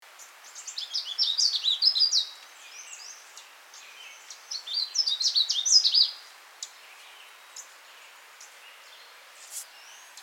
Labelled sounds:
Canada Warbler (Cardellina canadensis)
- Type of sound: song
- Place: Tahquamenon Falls State Park, Luce, Michigan, United States
- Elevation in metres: 220
- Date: 2013-07-08 20:19
- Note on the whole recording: Bird unseen. ID slightly less than 100% certain, and based on comparison with other recordings on XC (e.g. XC101434). Singing from thick vegetation beside a boardwalk through Hemlock forest. Noise from nearby river in background. Recorded with internal mic of Olympus LS-10S